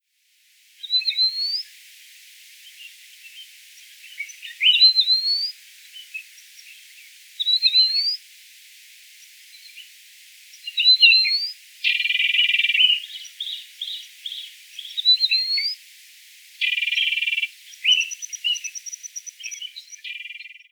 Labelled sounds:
Black-faced Waxbill (Brunhilda erythronotos)
- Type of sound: call
- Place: Kroonstad, Northern Free State, Free State, South Africa
- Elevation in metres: 1300
- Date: 2019-08-24 07:00